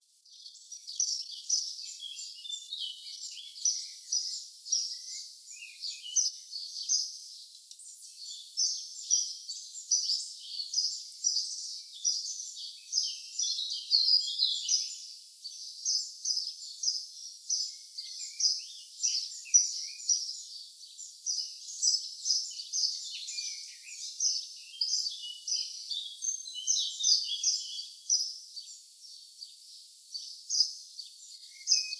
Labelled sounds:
House Sparrow (Passer domesticus)
- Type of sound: call
- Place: Augsburg, Vogelmauer 13, Germany
- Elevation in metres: 480
- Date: 2015-04-17